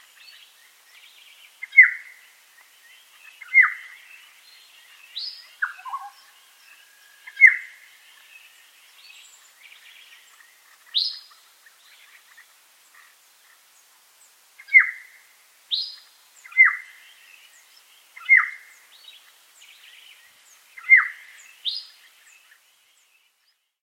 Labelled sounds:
Black-headed Oriole (Oriolus larvatus)